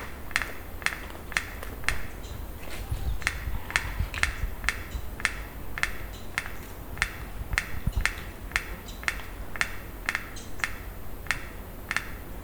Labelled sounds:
Horned Guan (Oreophasis derbianus)
- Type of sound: alarm call